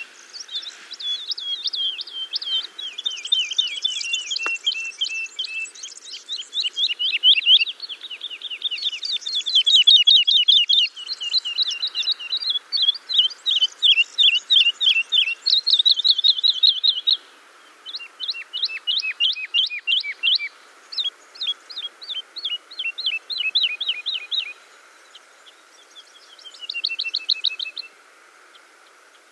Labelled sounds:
Woodlark (Lullula arborea)
- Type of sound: song